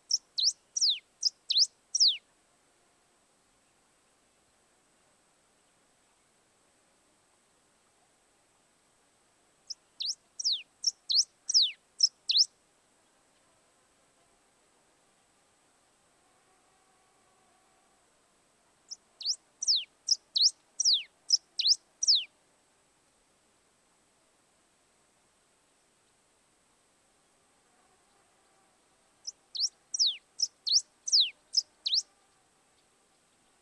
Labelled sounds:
Black-and-rufous Warbling Finch (Poospiza nigrorufa)
- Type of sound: song